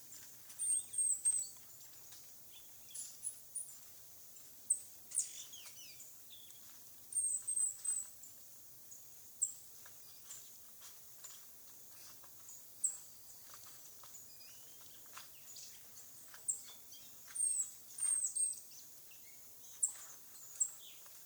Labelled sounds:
Tufted Titmouse (Baeolophus bicolor)
- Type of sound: call